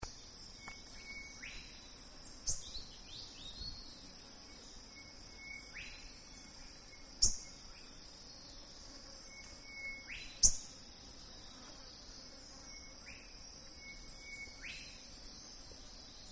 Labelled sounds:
Sulawesi Bush Warbler (Locustella castanea)
- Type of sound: call
- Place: Gunung Ambang, Sulawesi, Indonesia
- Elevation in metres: 1300
- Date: 2011-08-17 10:05
- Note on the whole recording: Birds on Gunung Ambang are presently of the nominate subspecies but vocal and other analysis are required to verify this